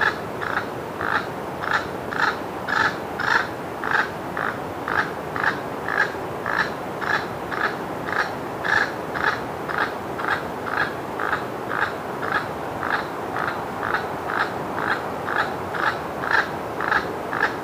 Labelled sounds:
Yellow-browed Toucanet (Aulacorhynchus huallagae)
- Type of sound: song